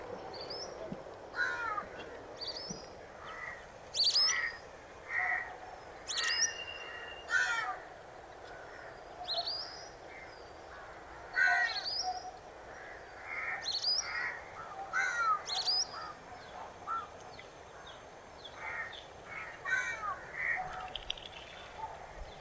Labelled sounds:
Lesser Whistling Duck (Dendrocygna javanica)
- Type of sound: flight call
- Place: Kalady, Ernakulam, Kerala, India
- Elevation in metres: 10
- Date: 2015-08-29 18:00
- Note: single bird approaching towards the recorder and then flying away and landing; the wingbeat and splashing audible at the end